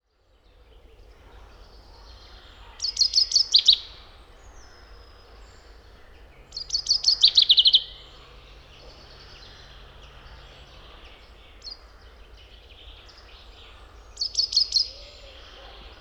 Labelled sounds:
Common Chaffinch (Fringilla coelebs)
- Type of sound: song
- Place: Dyreborg Skov, Faaborg, Faaborg-Midtfyn Municipality, Region of Southern Denmark, Denmark
- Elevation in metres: 10
- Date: 2023-02-28 10:00